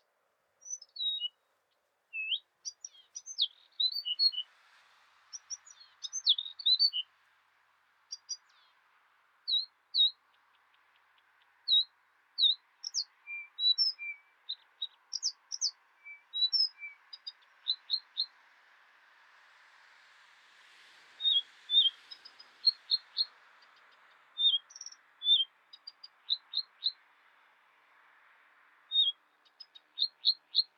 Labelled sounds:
Blyth's Reed Warbler (Acrocephalus dumetorum)
- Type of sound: song